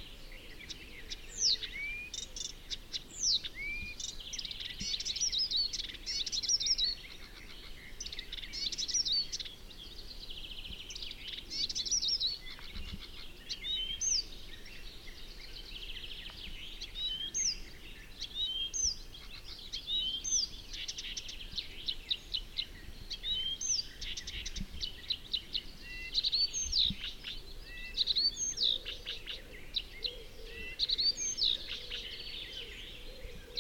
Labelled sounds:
Blyth's Reed Warbler (Acrocephalus dumetorum)
- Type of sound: song